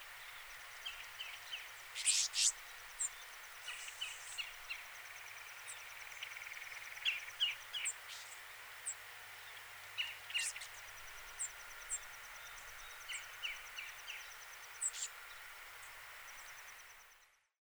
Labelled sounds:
Savannah Sparrow (Passerculus sandwichensis)
- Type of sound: chase calls